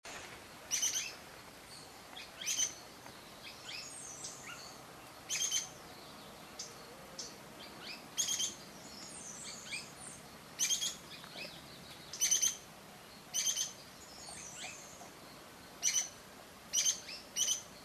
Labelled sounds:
Line-cheeked Spinetail (Cranioleuca antisiensis)
- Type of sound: alarm call
- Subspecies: antisiensis
- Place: Parque Universitario (PUEAR), Universidad Nacional de Loja, Loja, Ecuador
- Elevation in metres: 2279
- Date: 2011-04-23 08:00
- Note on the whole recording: Fairly common in this place